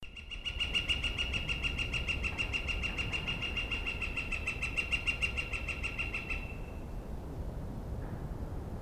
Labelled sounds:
Northern Flicker (Colaptes auratus)
- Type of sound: song
- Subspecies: cafer
- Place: Missoula, Missoula County, Montana, United States
- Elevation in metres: 950
- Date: 2016-03-04 12:23